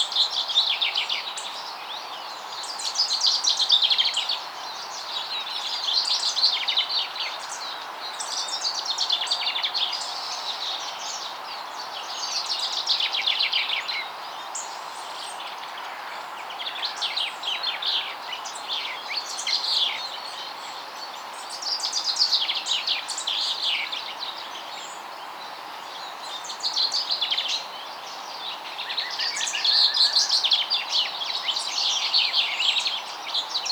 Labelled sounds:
Common Chaffinch (Fringilla coelebs)